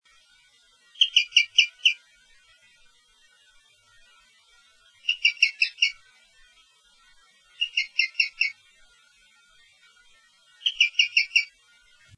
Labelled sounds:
Pearly-vented Tody-Tyrant (Hemitriccus margaritaceiventer)
- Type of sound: call
- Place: Reserva estricta Quebrada de las higueritas, Argentina
- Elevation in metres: 650
- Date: 1998-07-11 07:30
- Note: One bird in a mixed flock